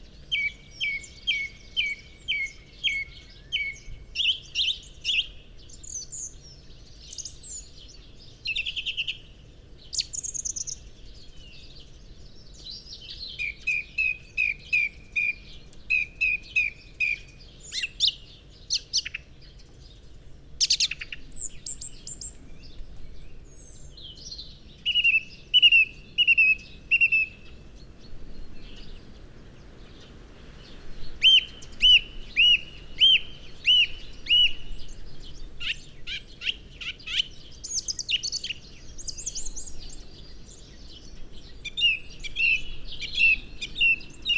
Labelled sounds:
Song Thrush (Turdus philomelos)
- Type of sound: song